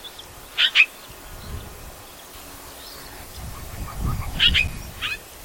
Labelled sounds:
White-winged Grosbeak (Mycerobas carnipes)
- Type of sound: call
- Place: Haixi, Qinghai, China
- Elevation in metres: 3300
- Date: 2014-07-04 10:00